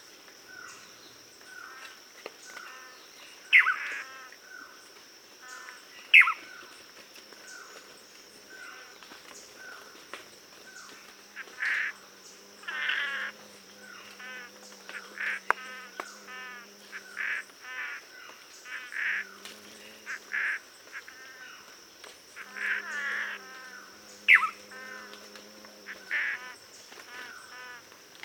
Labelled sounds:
Blue Manakin (Chiroxiphia caudata)